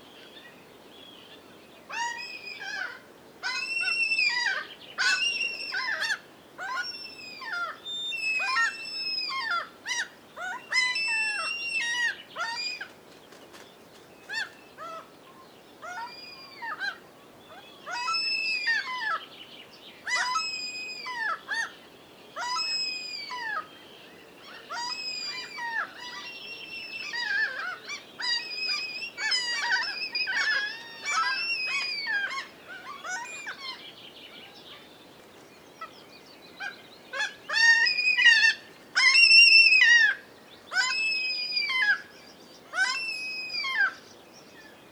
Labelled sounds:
Common Gull (Larus canus)